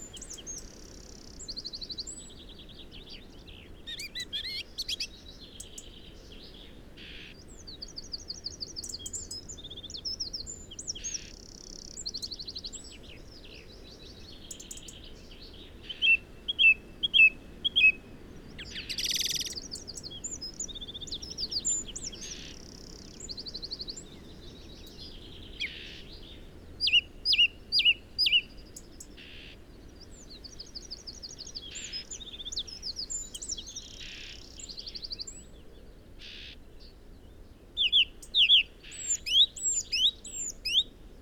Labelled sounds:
Song Thrush (Turdus philomelos)
- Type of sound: song